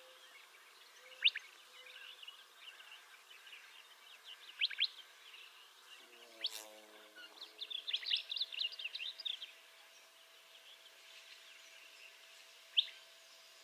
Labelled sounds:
Curve-billed Thrasher (Toxostoma curvirostre)
- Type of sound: call